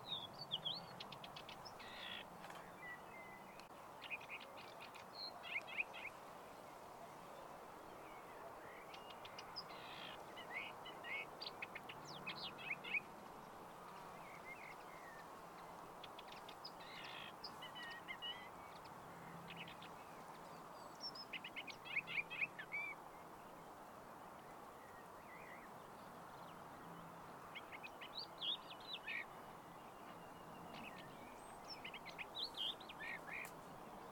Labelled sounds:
Western Orphean Warbler (Curruca hortensis)
- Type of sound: song